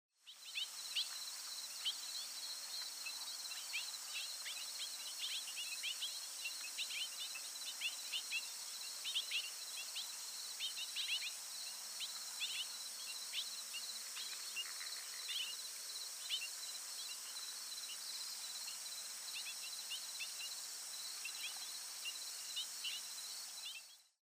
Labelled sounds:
Bobolink (Dolichonyx oryzivorus)
- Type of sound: flight call
- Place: River Lakes Conservation Area near Viera, Brevard Co, Florida, United States
- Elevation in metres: 0
- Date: 2015-09-12 07:04
- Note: probably in flight, many calling from all around me, I saw and heard many migrating Bobolinks flying south during my visit ranch grasslands